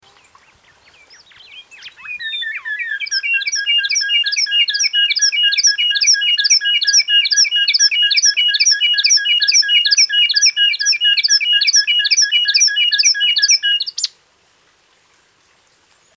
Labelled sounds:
Rufous Wren (Cinnycerthia unirufa)
- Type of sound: song
- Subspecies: unibrunnea
- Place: Ecuador Yanacocha reserve, Pichincha, Ecuador
- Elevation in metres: 3500
- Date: 2010-07-18 08:50